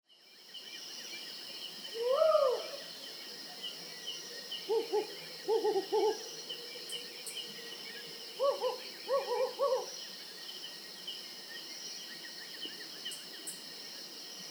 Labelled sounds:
African Wood Owl (Strix woodfordii)
- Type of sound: call, song
- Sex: female, male
- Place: Sempaya, Semuliki National Park, Bundibugyo, Western Region, Uganda
- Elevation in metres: 700
- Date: 2015-03-08 06:40
- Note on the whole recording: Presumably same couple featured in XC268766. Habitat: secondary evergreen forest, field